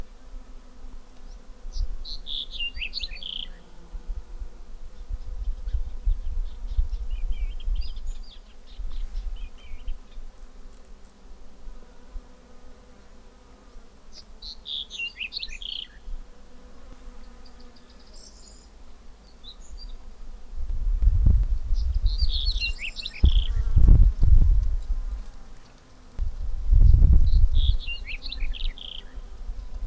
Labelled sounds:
Black-headed Bunting (Emberiza melanocephala)
- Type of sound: song
- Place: near Mandria, Cyprus
- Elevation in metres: 850
- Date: 2018-05-29 14:30